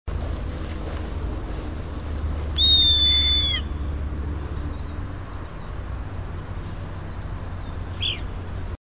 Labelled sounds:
Harris's Hawk (Parabuteo unicinctus)
- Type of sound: call
- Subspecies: harrisi
- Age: juvenile
- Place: Imbabura: Lago San Pablo, Ecuador
- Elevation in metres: 2835
- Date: 2022-09-06 11:05
- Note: All recordings this day the same adult and juvenile